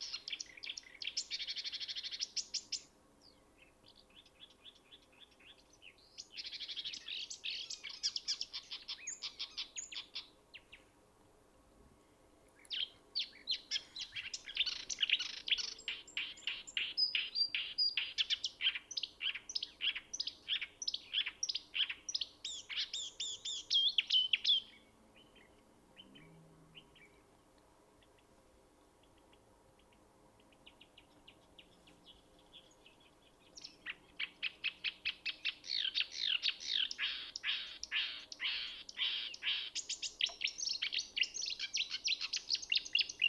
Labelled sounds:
Marsh Warbler (Acrocephalus palustris)
- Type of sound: song